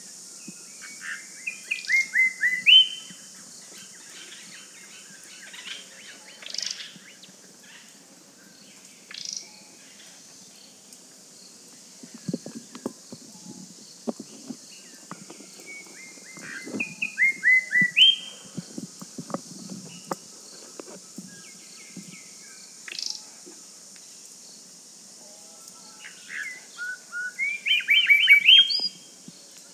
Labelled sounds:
Banded Wren (Thryophilus pleurostictus)
- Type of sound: song
- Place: La Ensenada Lodge, Puntarenas, Costa Rica
- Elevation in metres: 20
- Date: 2022-04-23 09:00